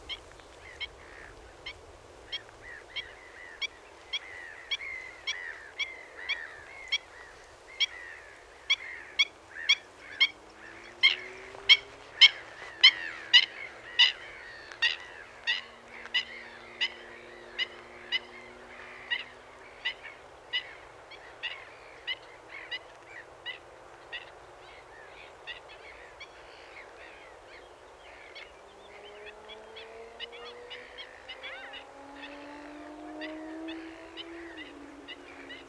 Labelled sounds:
Black-winged Stilt (Himantopus himantopus)
- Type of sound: flight call
- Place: Noirmoutier-en-l'Île, Vendée, Pays de la Loire, France
- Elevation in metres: 0
- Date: 2019-03-31 14:52